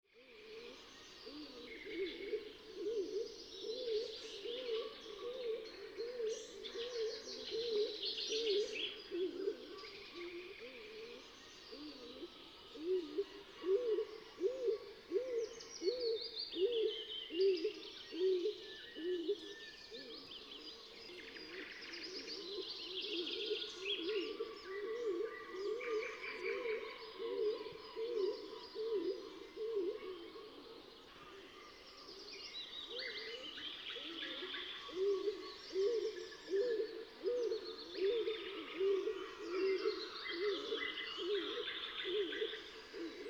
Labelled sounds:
Stock Dove (Columba oenas)
- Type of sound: song
- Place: Stora Karlsö, Gotland, Sweden
- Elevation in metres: 30
- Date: 2019-06-05 06:43